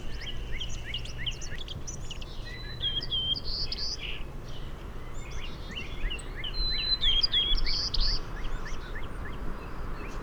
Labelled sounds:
White-crowned Sparrow (Zonotrichia leucophrys)
- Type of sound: song
- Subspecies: leucophrys
- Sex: male
- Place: Marshall Township (near Marshall), Saline County, Missouri, United States
- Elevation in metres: 220
- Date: 2015-04-11 10:24
- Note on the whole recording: Recording not modified. Backyard habitat, mostly wooded